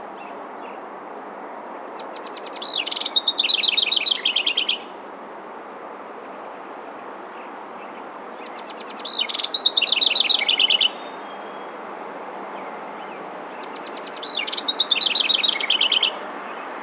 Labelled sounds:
House Wren (Troglodytes aedon)
- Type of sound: drumming, song
- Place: Arvada, Jefferson County, Colorado, United States
- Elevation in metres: 1700
- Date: 2014-05-10 06:30